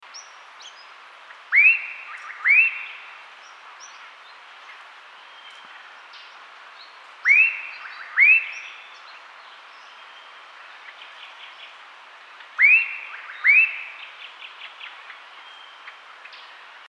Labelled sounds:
Fülleborn's Boubou (Laniarius fuelleborni)
- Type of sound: call
- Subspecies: usambaricus
- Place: Magamba Forest, Mazumbai Forest Reserve, Tanga, Tanzania
- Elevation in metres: 1700
- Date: 2017-10-22 14:50